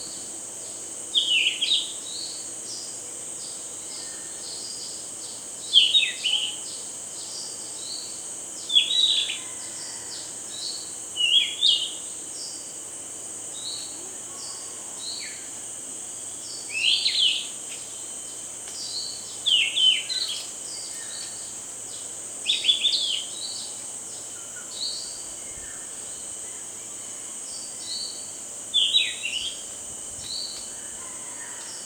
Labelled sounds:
Yellow-rumped Flycatcher (Ficedula zanthopygia)
- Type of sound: subsong
- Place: Pasir Ris Park, Singapore
- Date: 2022-03-27 11:59
- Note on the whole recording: Same individual as my recording 10 minutes apart